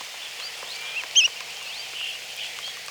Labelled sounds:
Spotted Redshank (Tringa erythropus)
- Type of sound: call
- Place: Nordfriesland (near Tönning), Schleswig-Holstein, Germany
- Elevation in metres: 0
- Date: 2023-08-24 18:30
- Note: call out of multi-species flock of resting waders